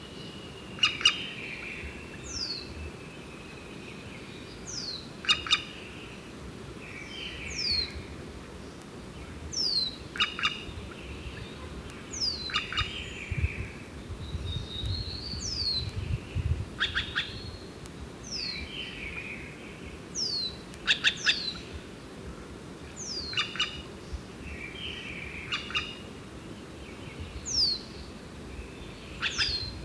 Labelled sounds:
White-tailed Jay (Cyanocorax mystacalis)
- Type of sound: call